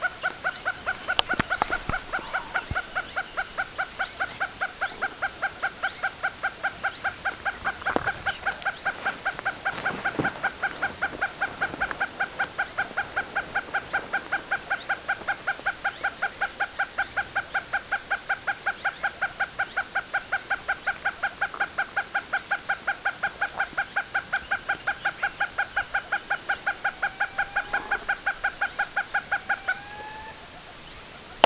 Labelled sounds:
Utcubamba Tapaculo (Scytalopus intermedius)
- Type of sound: song
- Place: Marlon's forests, Amazonas, Peru
- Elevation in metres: 3000
- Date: 2018-08-20 07:00